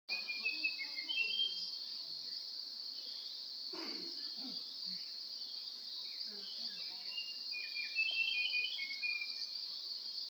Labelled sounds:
Pale Blue Flycatcher (Cyornis unicolor)
- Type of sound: song
- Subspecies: diaoluoensis
- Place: Hainan, China
- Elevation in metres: 950
- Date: 2021-03-15 09:15